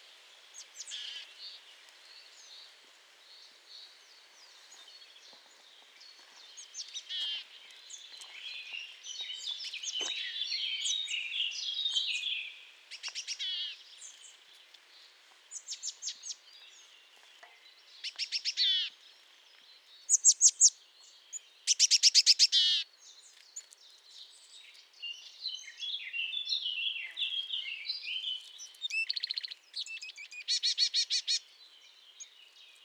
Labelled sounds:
Willow Tit (Poecile montanus)